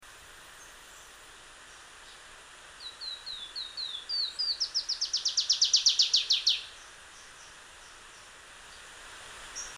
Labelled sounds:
Buff-rumped Warbler (Myiothlypis fulvicauda)
- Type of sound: song
- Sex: male
- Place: Quebrada la Honda, zona 1, Ibagué, Tolima, Colombia
- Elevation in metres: 850
- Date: 2017-07-20 16:33